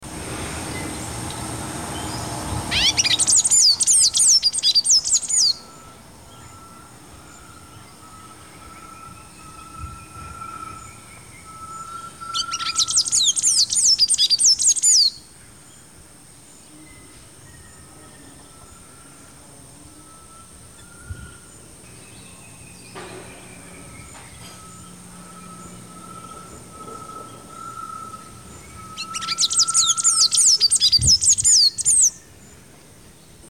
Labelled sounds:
Palm Tanager (Thraupis palmarum)
- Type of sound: song
- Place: Canopy Tower, Panama
- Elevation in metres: 240
- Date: 2002-08-02